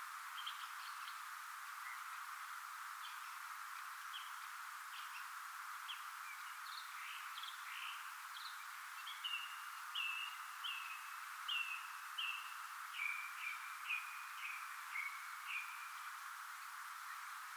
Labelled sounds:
Song Thrush (Turdus philomelos)
- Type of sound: song